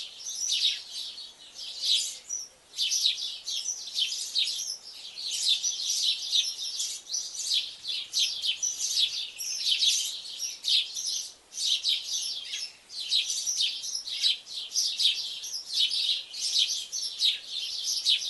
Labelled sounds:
House Sparrow (Passer domesticus)